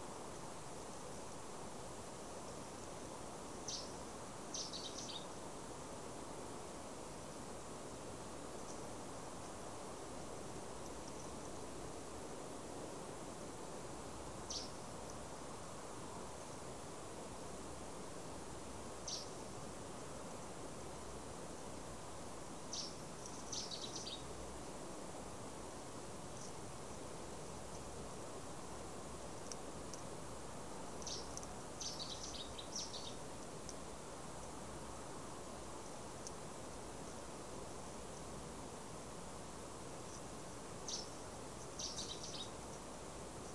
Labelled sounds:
Cetti's Warbler (Cettia cetti)
- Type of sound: song